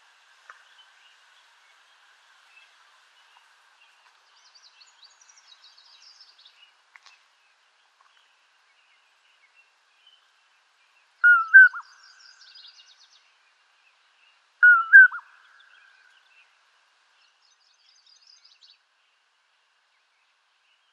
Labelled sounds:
Common Poorwill (Phalaenoptilus nuttallii)
- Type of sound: song